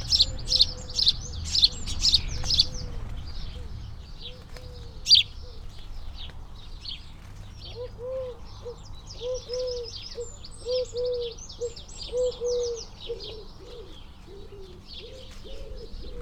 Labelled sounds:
Common Starling (Sturnus vulgaris)